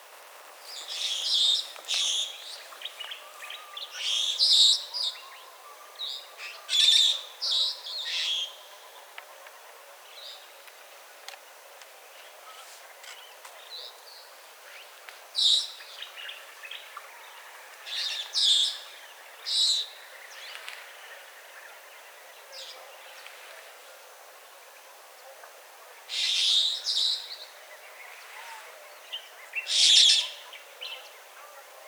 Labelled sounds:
Senegal Parrot (Poicephalus senegalus)
- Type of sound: call
- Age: adult
- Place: Coagri, Quinhámel, Biombo, Guinea-Bissau
- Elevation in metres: 10
- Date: 2019-03-10 09:00